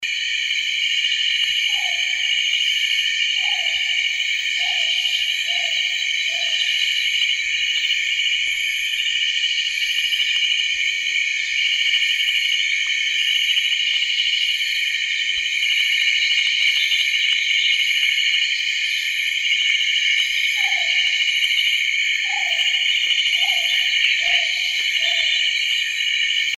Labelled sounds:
Sjöstedt's Barred Owlet (Glaucidium sjostedti)
- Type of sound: song
- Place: Rengo Camp, Korup National Park, Cameroon
- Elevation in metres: 100
- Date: 2012-03-29
- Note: loads of insect noise I tried to filter out